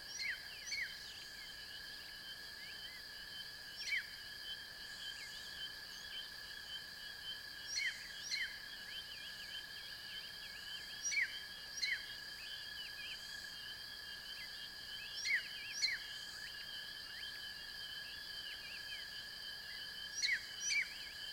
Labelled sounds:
Great Thrush (Turdus fuscater)
- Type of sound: song